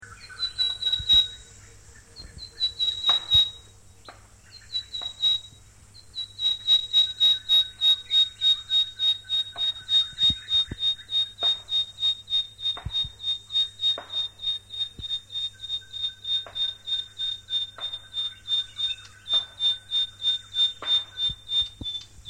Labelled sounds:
Red-cheeked Wattle-eye (Platysteira blissetti)
- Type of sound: song
- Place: Gola Forest, Sierra Leone
- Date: 2006-12-13